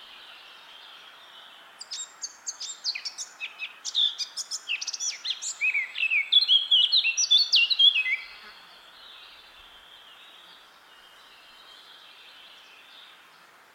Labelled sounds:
Eurasian Blackcap (Sylvia atricapilla)
- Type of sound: song